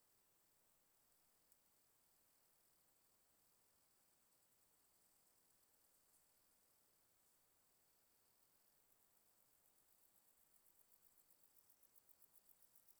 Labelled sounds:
Chorthippus binotatus
- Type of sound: calling song
- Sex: male
- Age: adult
- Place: (Aragon - Huesca); S Otin, El Cajigar, Rodellar – Otin footpath; 27VII2021 loc2, Spain
- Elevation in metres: 1040
- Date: 2021-07-27 15:19